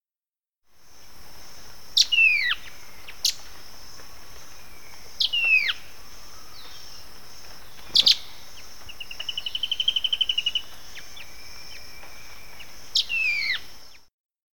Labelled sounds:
Spot-winged Antbird (Myrmelastes leucostigma)
- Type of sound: call, song
- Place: BDFFP, Amazonas state, Brazil
- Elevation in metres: 110